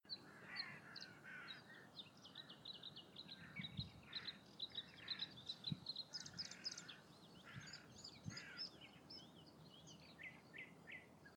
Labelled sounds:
Bluethroat (Luscinia svecica)